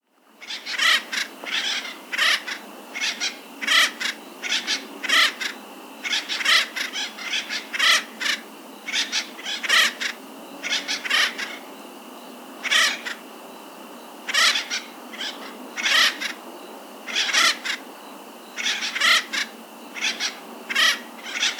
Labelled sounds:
Acorn Woodpecker (Melanerpes formicivorus)
- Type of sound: call
- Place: Jim Green Trail, Atascadero, San Luis Obispo County, California, United States
- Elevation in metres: 300
- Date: 2015-11-01 17:30
- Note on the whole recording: The Acorn Woodpecker on the left (the louder one) was bobbing up and down as it called from an oak tree on the hillside. A pair of Great Horned Owls were calling back and forth just before I recorded the woodpeckers (just missed recording them). Not sure if the Acorn Woodpeckers were reacting to the owls or not. The sun was down. Recorded with my iXY Rode stereo mic using the Rode Rec app on my iphone